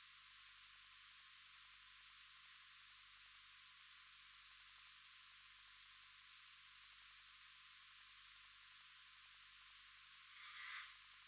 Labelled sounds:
Uromenus maroccanus
- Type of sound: calling song